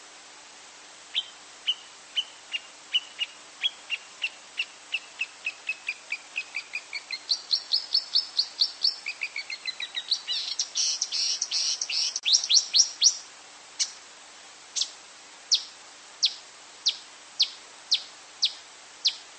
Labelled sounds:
Marsh Warbler (Acrocephalus palustris)
- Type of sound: song